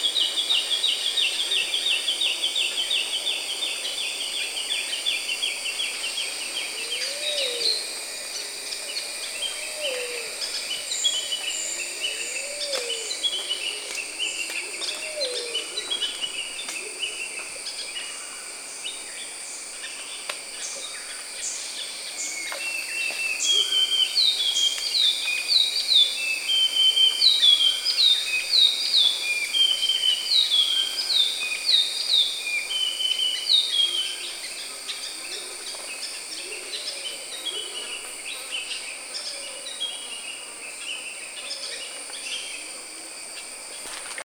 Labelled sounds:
Yellow-bellied Gerygone (Gerygone chrysogaster)
- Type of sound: song